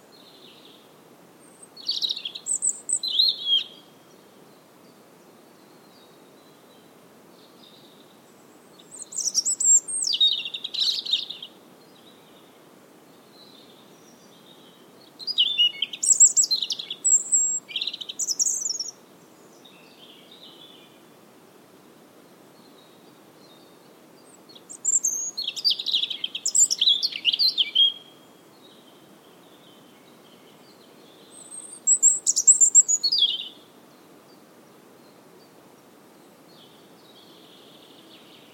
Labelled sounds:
European Robin (Erithacus rubecula)
- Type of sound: song